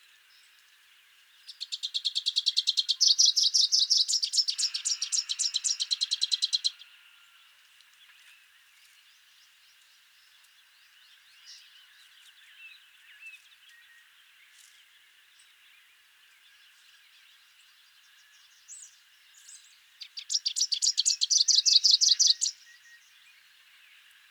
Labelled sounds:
Rufous-capped Warbler (Basileuterus rufifrons)
- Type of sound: song
- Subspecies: dugesi
- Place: San Agustín Etla, San Pablo Etla, Oaxaca, Mexico
- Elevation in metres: 1700
- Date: 2022-05-18 07:53